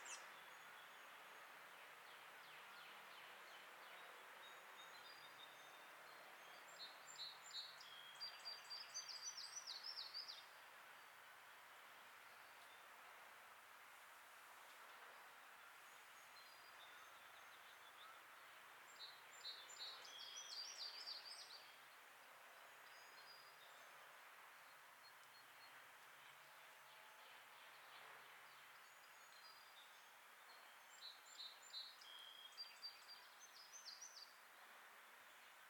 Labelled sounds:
Yellow-throated Warbler (Setophaga dominica)
- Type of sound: song